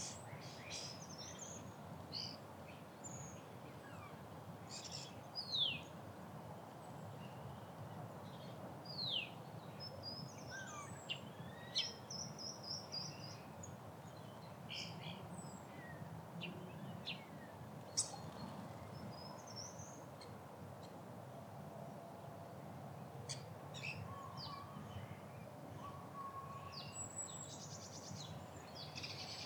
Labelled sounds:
Short-toed Treecreeper (Certhia brachydactyla)